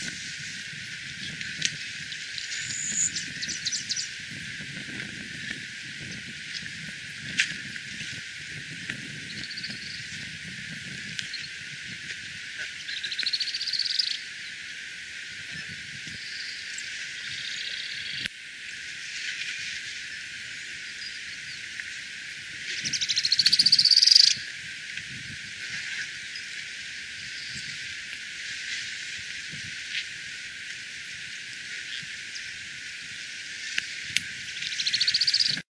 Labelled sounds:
Puna Canastero (Asthenes sclateri)
- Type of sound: song